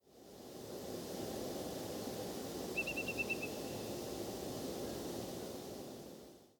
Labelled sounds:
Eurasian Whimbrel (Numenius phaeopus)
- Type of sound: nocturnal flight call
- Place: Tarnos, Landes, Nouvelle-Aquitaine, France
- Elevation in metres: 40
- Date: 2020-08-02 05:20